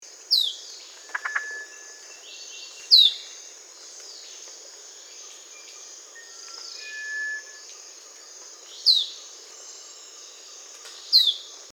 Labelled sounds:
Musician Wren (Cyphorhinus arada)
- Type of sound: call
- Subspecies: griseolateralis
- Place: Cristalino Jungle Lodge, MT, Brazil
- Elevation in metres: 250
- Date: 2009-10-07 07:00